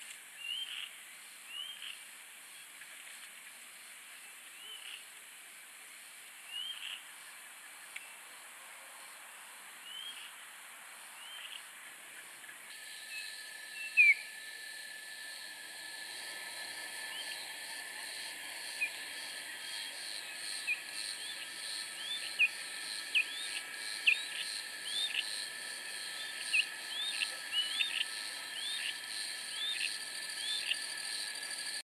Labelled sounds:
White-tailed Kite (Elanus leucurus)